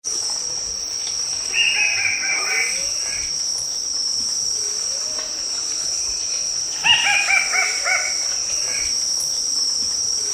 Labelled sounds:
Spot-tailed Sparrowhawk (Accipiter trinotatus)
- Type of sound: call
- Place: Dumoga Bone National Park, Sulawesi, Indonesia
- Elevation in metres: 1300
- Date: 1989-07-20 15:30
- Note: 2 calling